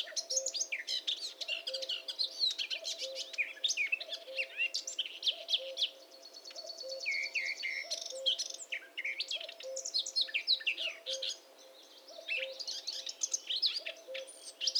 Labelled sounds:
Eurasian Blackcap (Sylvia atricapilla)
- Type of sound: song